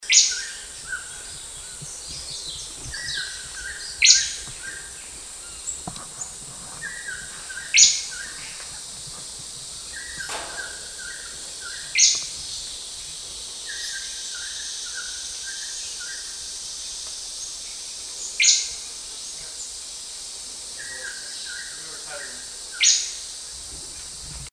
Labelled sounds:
Riverside Wren (Cantorchilus semibadius)
- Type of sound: call
- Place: Rincon, Puntarenas, Costa Rica
- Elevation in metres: 100
- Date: 2012-07-03